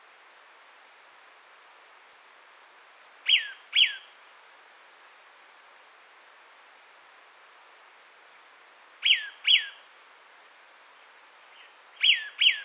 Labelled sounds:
Yungas Manakin (Chiroxiphia boliviana)
- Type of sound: call, song
- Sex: male
- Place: Apolo (near Santa Cruz), Franz Tamayo, Departamento de La Paz, Bolivia
- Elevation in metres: 1650
- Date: 2021-12-07 11:10
- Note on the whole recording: calling in area with some second growth trees and some dense bamboo undergrowth